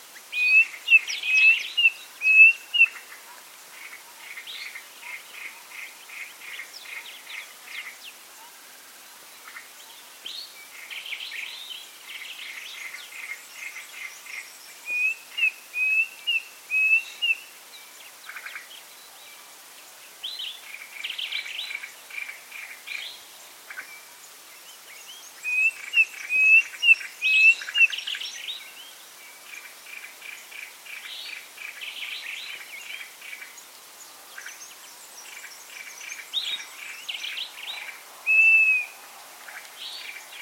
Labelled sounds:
Klaas's Cuckoo (Chrysococcyx klaas)
- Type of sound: song